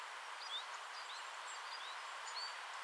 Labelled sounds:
Eurasian Siskin (Spinus spinus)
- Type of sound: call
- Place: Baikal Ringing Station, Tankhoy, Irkutsk, Russian Federation
- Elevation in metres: 440
- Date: 2018-05-17 05:42